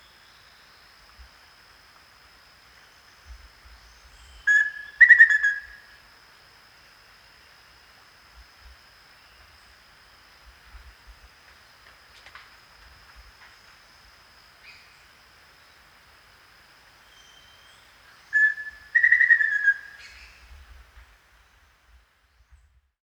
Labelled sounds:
Black-faced Antthrush (Formicarius analis)
- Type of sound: song